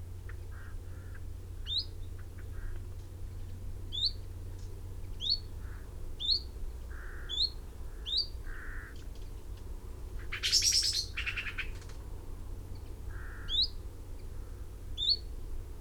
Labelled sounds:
Common Chiffchaff (Phylloscopus collybita)
- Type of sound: call